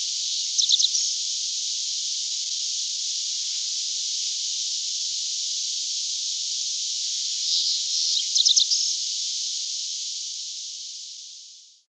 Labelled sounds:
Short-billed Pipit (Anthus furcatus)
- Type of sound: song